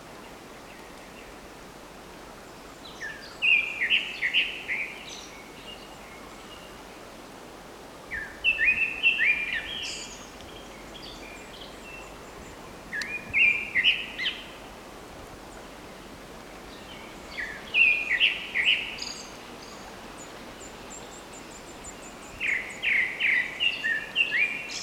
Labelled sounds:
Grey-backed Thrush (Turdus hortulorum)
- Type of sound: song